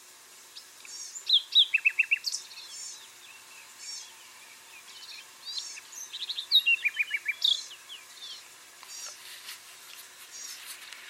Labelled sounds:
Common Nightingale (Luscinia megarhynchos)
- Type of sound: song